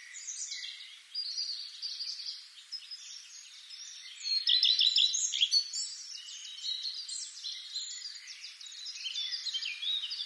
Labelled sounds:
Common Redstart (Phoenicurus phoenicurus)